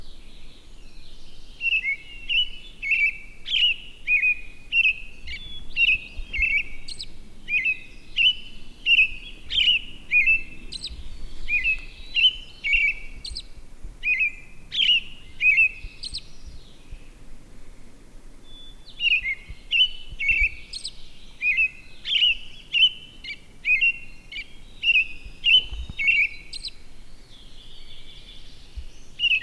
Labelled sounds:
American Robin (Turdus migratorius)
- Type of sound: song
- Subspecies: propinquus
- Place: Yuba Pass, California, United States
- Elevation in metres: 2050
- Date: 2010-06-16 07:15
- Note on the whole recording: singing from atop a 100+ ft tall fir tree at Yuba Pass Sno-bol Ski area. Douglas Squirrel also heard